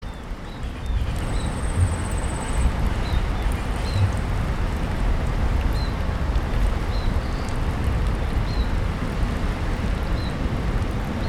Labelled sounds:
Scaly-breasted Munia (Lonchura punctulata)
- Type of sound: call, flight call
- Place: Puerto Plata, Dominican Republic
- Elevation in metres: 60
- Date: 2015-01-19 09:30